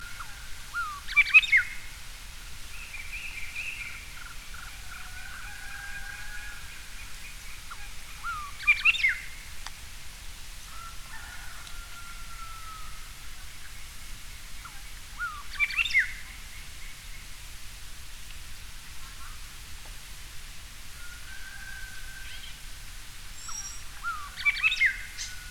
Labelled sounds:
Golden-winged Cacique (Cacicus chrysopterus)
- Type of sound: song
- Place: Serra da Graciosa, Paraná, Brazil
- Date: 2004-08-08 10:00
- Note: ID certainty 100%. (Archiv. tape 333 side A track 29 seq. A)